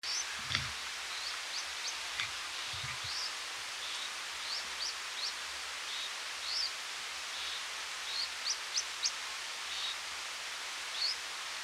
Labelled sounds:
'Fuscous Flycatcher sp.nov.' (Cnemotriccus sp)
- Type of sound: call
- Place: Cotacajes, Ayopaya, Cochabamba Department, Bolivia
- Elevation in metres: 1850
- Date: 2000-02-22 15:00
- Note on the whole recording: Sorry, just a record shot as birds were distant